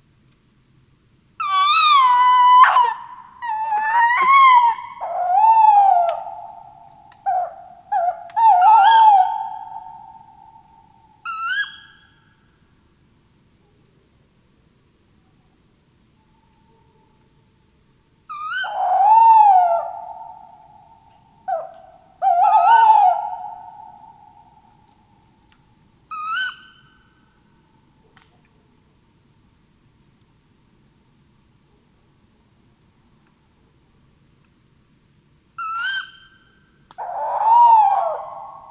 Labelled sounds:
Tawny Owl (Strix aluco)
- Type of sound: call